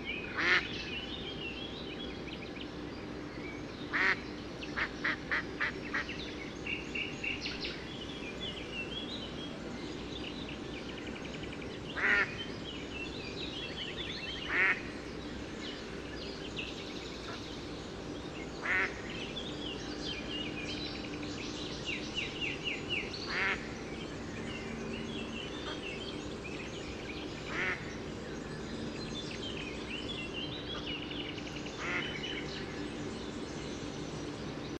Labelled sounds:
Mallard (Anas platyrhynchos)
- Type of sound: call